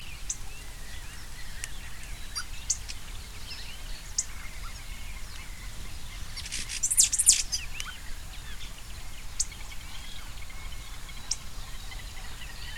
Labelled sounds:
Grey Pileated Finch (Coryphospingus pileatus)
- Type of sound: call
- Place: Petrolina area, Pernambuco, Brazil
- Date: 2004-01-27 07:30
- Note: ID certainty 100%. (Archiv. tape 302 side B track 25 seq. A)